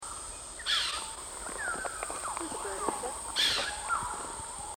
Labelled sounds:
Long-billed Honeyeater (Melilestes megarhynchus)
- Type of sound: call
- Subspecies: megarhynchus
- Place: Boys Town Road, Kiunga, Western Province, Papua New Guinea
- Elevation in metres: 60
- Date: 1996-08-03
- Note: Reference: NG1: 38:27-38:53